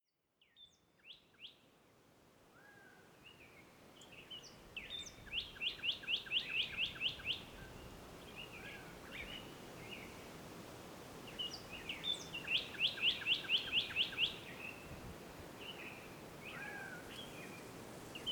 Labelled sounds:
Northern Cardinal (Cardinalis cardinalis)
- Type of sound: song
- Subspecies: superbus
- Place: Cave Creek Ranch, Portal, Cochise County, Arizona, United States
- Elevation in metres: 1500
- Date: 2016-05-13 06:00